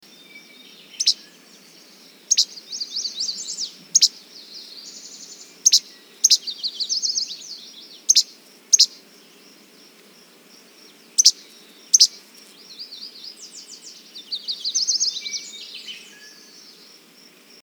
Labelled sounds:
Least Flycatcher (Empidonax minimus)
- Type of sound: song
- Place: Downstream Recreation Area, Fort Peck, Valley County, Montana, United States
- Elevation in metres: 600
- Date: 2017-05-30 12:07